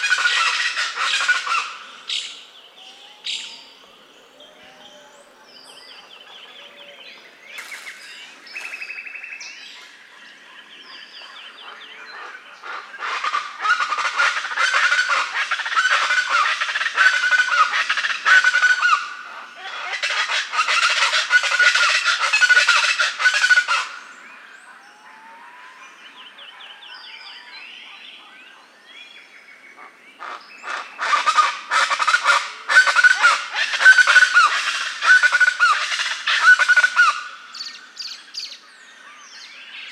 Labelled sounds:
Rufous-bellied Chachalaca (Ortalis wagleri)
- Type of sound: song